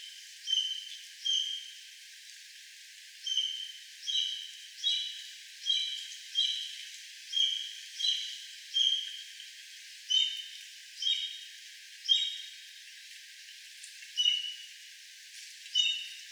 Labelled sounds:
Black-and-white Hawk-Eagle (Spizaetus melanoleucus)
- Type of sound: song